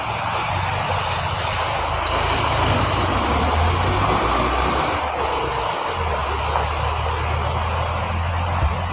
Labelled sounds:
Asian Brown Flycatcher (Muscicapa dauurica)
- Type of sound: call
- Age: adult
- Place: Alagarmalai R.F., Madurai, Tamil Nadu, India
- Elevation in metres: 360
- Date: 2021-11-14 16:00